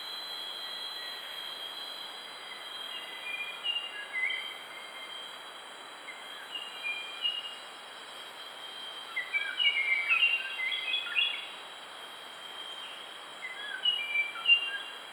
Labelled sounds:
Spotted Fantail (Rhipidura perlata)
- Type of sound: song